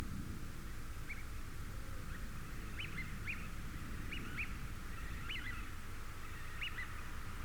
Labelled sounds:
Eurasian Wigeon (Mareca penelope)
- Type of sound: nocturnal flight call
- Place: Arrondissement d'Orléans (near Chécy), Loiret, Centre-Val de Loire, France
- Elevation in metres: 110
- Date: 2023-03-06 21:30